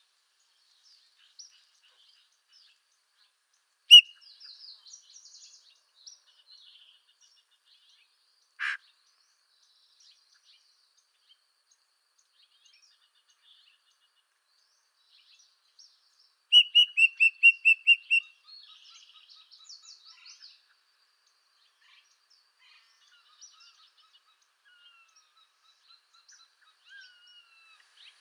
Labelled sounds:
Yellow-breasted Chat (Icteria virens)
- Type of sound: song